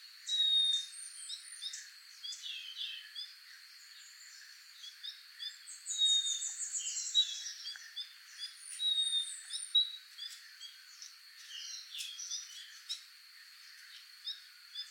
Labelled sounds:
Yellow-collared Chlorophonia (Chlorophonia flavirostris)
- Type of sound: call, song
- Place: Mindo (near San Carlos), Cantón San Miguel de Los Bancos, Pichincha, Ecuador
- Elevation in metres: 1500
- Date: 2023-09-11 07:00
- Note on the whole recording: severe high-pass cut (to kHz1500) to eliminate roosters